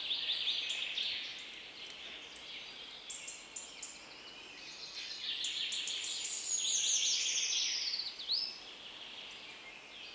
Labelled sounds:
Eurasian Treecreeper (Certhia familiaris)
- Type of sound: song